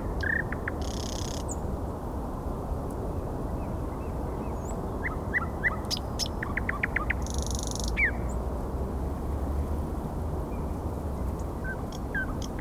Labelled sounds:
Thrush Nightingale (Luscinia luscinia)
- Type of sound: song